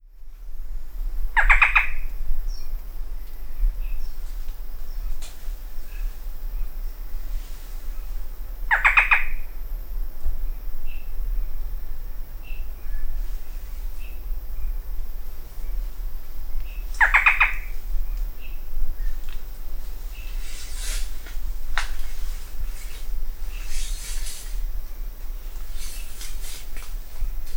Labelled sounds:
Barred Forest Falcon (Micrastur ruficollis)
- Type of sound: song
- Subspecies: ruficollis
- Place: Praia Grande, Praia Grande, Santa Catarina, Brazil
- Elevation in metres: 650
- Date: 2016-03-09 10:00
- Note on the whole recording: ID 100% certain; filter: noise reduction; Atlantic semi-deciduous forest; 5m from mic. Bird responded to playback own sound. Recorded with ZOOM H5n and Sennheiser ME66 shotgun mic